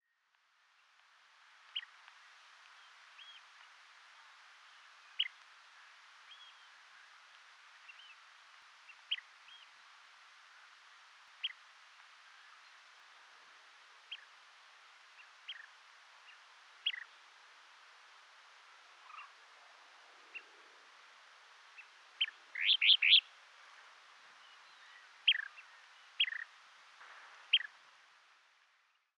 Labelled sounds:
Kentish Plover (Charadrius alexandrinus)
- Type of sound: alarm call, call
- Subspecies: alexandrinus
- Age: adult
- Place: Rockanje, Voorne aan Zee, South Holland, Netherlands
- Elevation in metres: 0
- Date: 2017-06-27 12:59